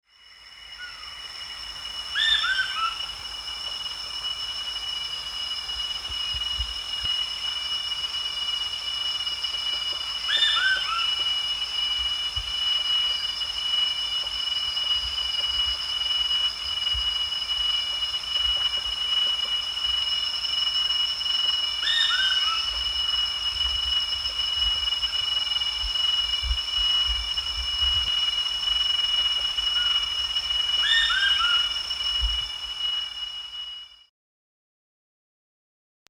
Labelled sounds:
Crimson-winged Woodpecker (Picus puniceus)
- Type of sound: call
- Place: Danum Valley, Sabah, Borneo, Malaysia
- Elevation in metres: 180